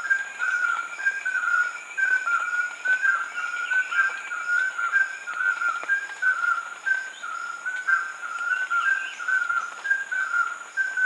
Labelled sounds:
Chestnut-headed Crake (Rufirallus castaneiceps)
- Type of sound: duet